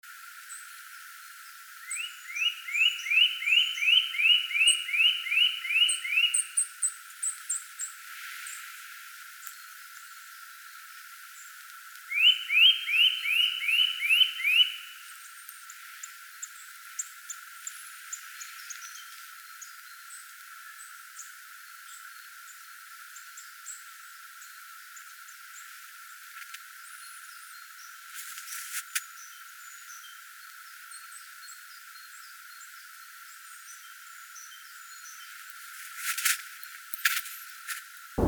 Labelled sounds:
Eurasian Nuthatch (Sitta europaea)
- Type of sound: call
- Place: Cheboksary, gorod Cheboksary, Республика Чувашская - Чувашия, Russian Federation
- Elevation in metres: 190
- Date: 2014-03-24 15:30